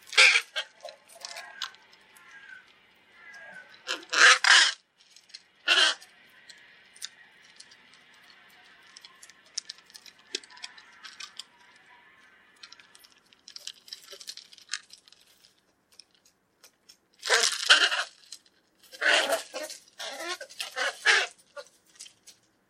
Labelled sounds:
Hooded Crow (Corvus cornix)
- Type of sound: call
- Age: juvenile
- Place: Berlin-Kreuzberg, Germany
- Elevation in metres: 40
- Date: 2022-08-29 08:12
- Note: A juvenile Hooded crow (Corvus cornix) grunts. Urban enviroment with maple, poplar, basswood and plane trees, and also some bushes and lawns. Feeding place covered with gravel. WS853. Gain: 2 dB; NR: -9 dB; LPF: No; HPF: No. 14°C, light wind w, overcast sky. Bird ID verified by automatic wildlife camera